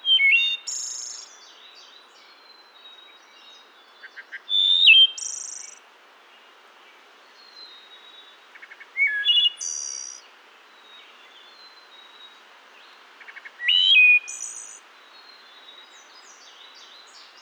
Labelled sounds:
Wood Thrush (Hylocichla mustelina)
- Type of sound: song